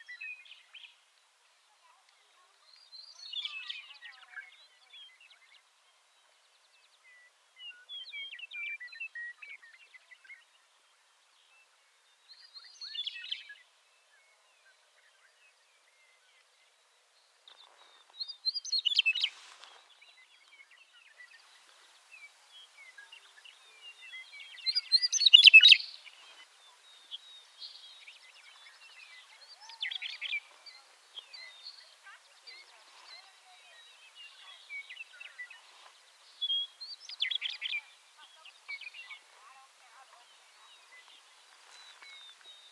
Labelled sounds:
Western Meadowlark (Sturnella neglecta)
- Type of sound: song